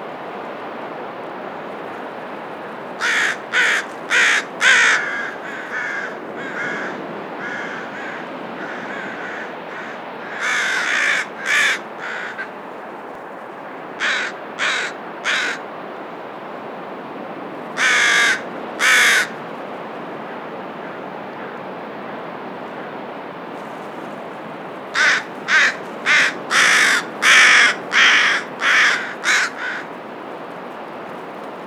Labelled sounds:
American Crow (Corvus brachyrhynchos)
- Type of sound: call
- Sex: female, male
- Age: adult
- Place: Ozette, Clallam County, Washington, United States
- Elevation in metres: 0
- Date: 2022-11-16 07:53
- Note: Remaining birds from flock recorded in XC762166 as they dispersed for the day